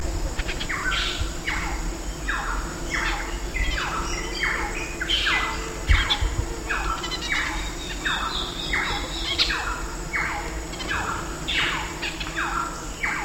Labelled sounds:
Golden-bellied White-eye (Zosterops uropygialis)
- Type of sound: call
- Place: Kei Kecil, (Taman Angrek, near Desidula), Indonesia
- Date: 1998-03-28
- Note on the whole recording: Previously published on AVoCet as AV5746. Certainty: 100%. ID determined by: seen. GPS: estimate from Google Earth. Habitat: at the edge of a swampy area